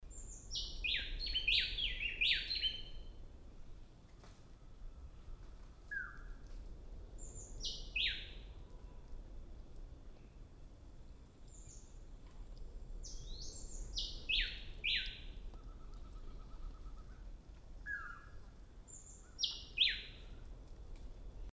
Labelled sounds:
Buff-breasted Wren (Cantorchilus leucotis)
- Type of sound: call
- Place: Santa Marta, Magdalena, Colombia
- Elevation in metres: 10
- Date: 2017-10-01 06:00
- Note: hi guys any thoughts on this one?